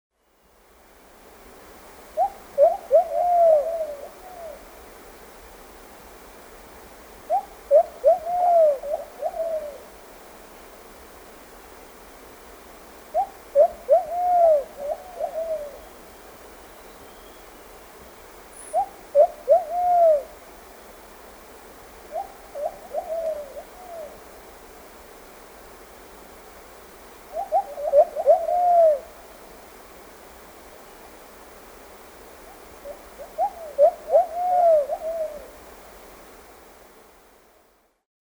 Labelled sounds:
Plumbeous Pigeon (Patagioenas plumbea)
- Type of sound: song, songs
- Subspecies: chapmani
- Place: Pichincha: 1-4 km SSW of Tandayapa, Ecuador
- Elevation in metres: 1900